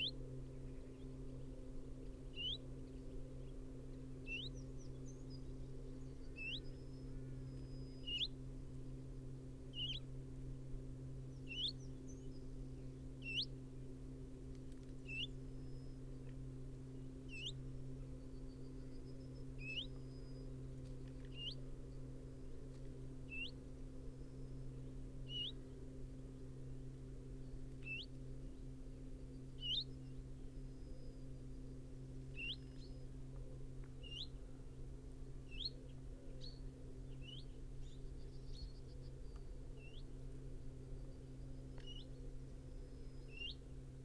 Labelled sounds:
Willow Warbler (Phylloscopus trochilus)
- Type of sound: call